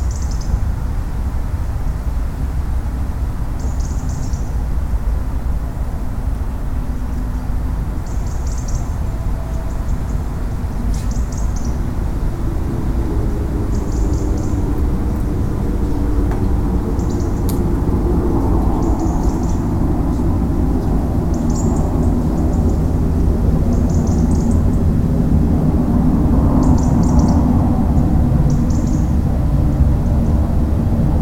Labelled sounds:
European Robin (Erithacus rubecula)
- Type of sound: call